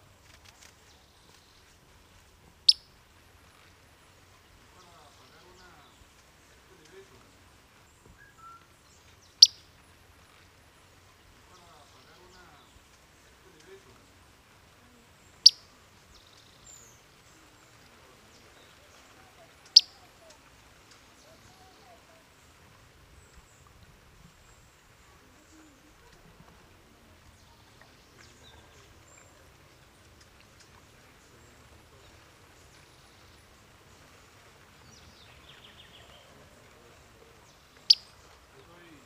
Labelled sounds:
Snowy-throated Kingbird (Tyrannus niveigularis)
- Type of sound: call